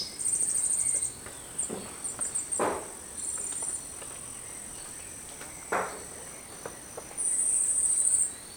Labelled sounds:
Yellow-faced Grassquit (Tiaris olivaceus)
- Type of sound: call, song
- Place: Reserva Natural Privada Chajbaoc, Alta Verapaz, Guatemala
- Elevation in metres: 1300
- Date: 2017-05-13 11:30